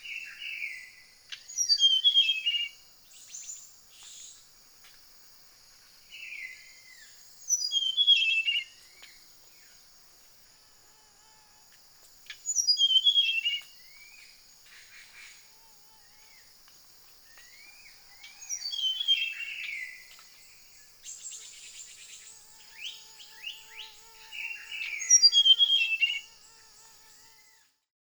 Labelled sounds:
Banggai Jungle Flycatcher (Cyornis pelingensis)
- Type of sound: song